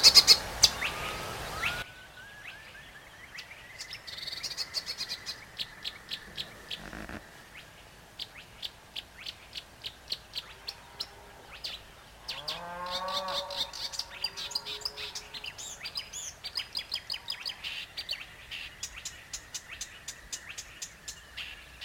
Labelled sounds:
Marsh Warbler (Acrocephalus palustris)
- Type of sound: song